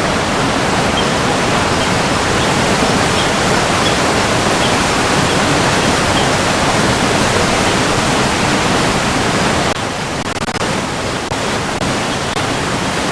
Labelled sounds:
Torrent Duck (Merganetta armata)
- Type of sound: alarm calling